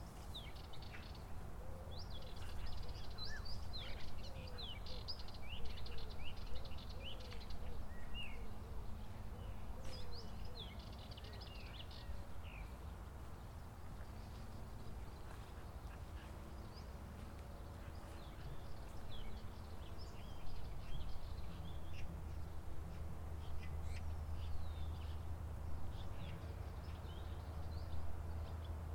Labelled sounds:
Sardinian Warbler (Curruca melanocephala)
- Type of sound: song